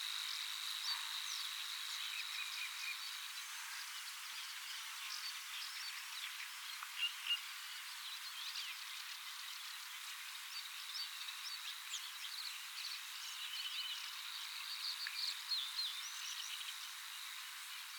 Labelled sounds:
Savi's Warbler (Locustella luscinioides)
- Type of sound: song